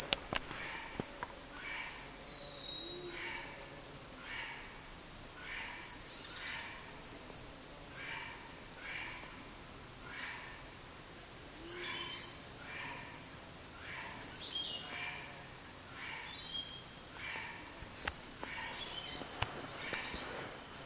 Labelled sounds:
Pygmy Cupwing (Pnoepyga pusilla)
- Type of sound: call
- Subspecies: rufa
- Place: Mt Ijen East Java, Indonesia
- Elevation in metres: 2000
- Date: 2016-09-02 12:00